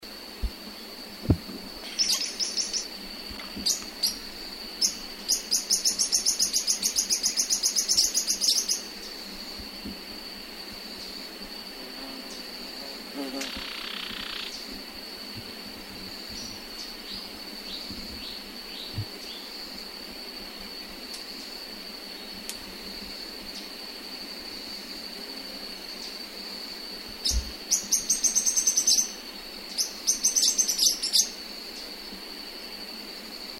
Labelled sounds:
Yellow-lored Tody-Flycatcher (Todirostrum poliocephalum)
- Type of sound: song
- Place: FLONA da Ipanema, Ipero, Brazil
- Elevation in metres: 550
- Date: 2011-02-16 10:00